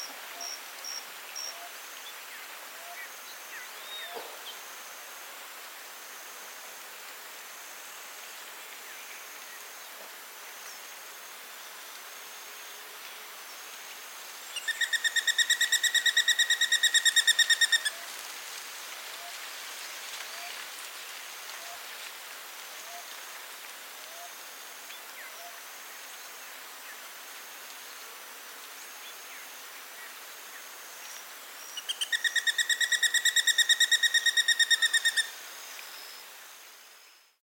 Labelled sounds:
Spot-breasted Woodpecker (Colaptes punctigula)
- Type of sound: song